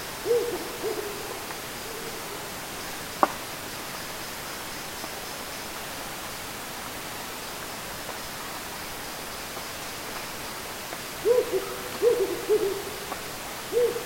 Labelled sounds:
African Wood Owl (Strix woodfordii)
- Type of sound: call